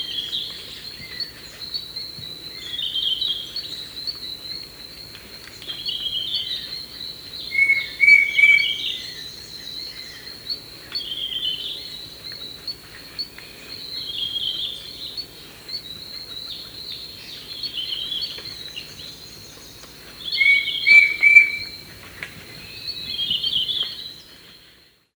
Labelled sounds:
White-bellied Antpitta (Grallaria hypoleuca)
- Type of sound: song